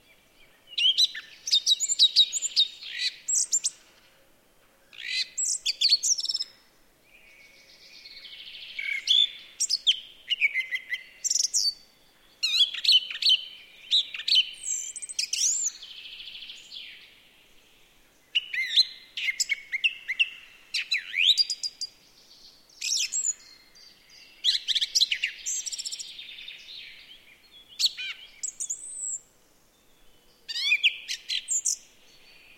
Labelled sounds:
Song Thrush (Turdus philomelos)
- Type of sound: song